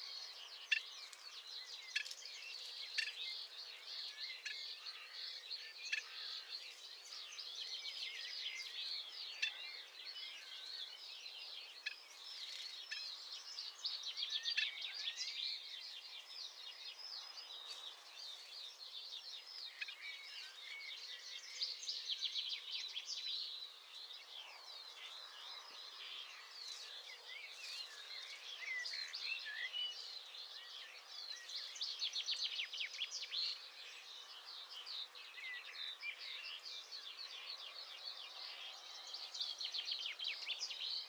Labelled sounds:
Common Whitethroat (Curruca communis)
- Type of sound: call